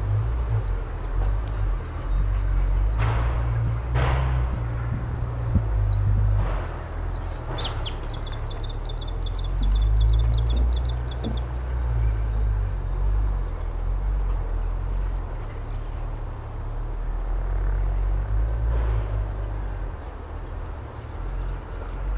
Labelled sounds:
Bluethroat (Luscinia svecica)
- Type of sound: song